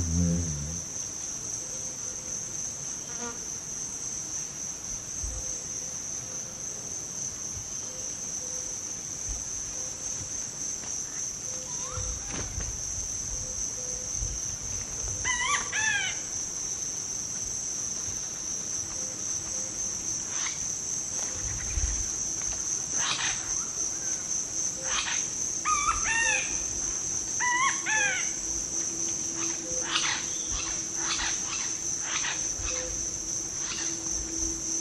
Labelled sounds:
Scaly-breasted Woodpecker (Celeus grammicus)
- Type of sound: call